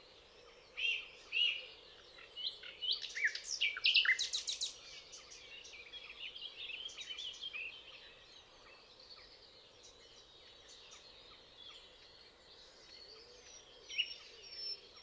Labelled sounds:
Common Nightingale (Luscinia megarhynchos)
- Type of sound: song